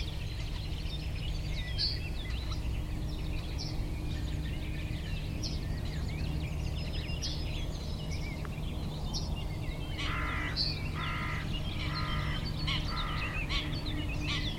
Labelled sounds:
Red-backed Shrike (Lanius collurio)